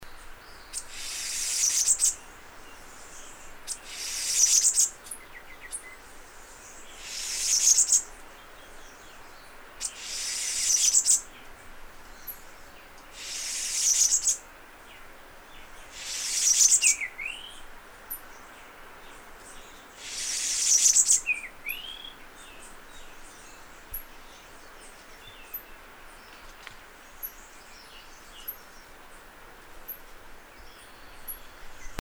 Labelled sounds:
Bananaquit (Coereba flaveola)
- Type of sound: song
- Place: Grenadines, St Vincent & Grenadines
- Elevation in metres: 10
- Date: 2017-02-21 06:19